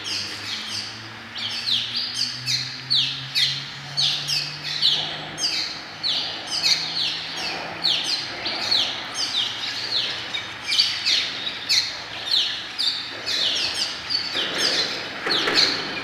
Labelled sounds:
Cave Swallow (Petrochelidon fulva)